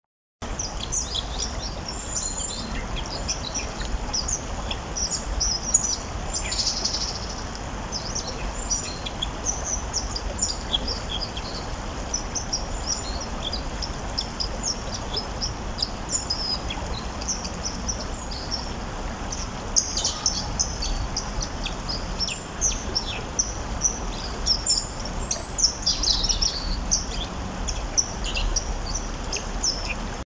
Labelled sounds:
White-throated Dipper (Cinclus cinclus)
- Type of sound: song
- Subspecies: aquaticus
- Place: Cornedo vicentino, Provincia di Vicenza, Veneto, Italy
- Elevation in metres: 220
- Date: 2022-10-21 18:30